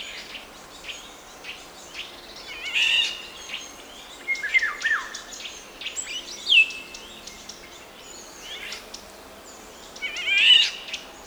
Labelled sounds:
Eurasian Golden Oriole (Oriolus oriolus)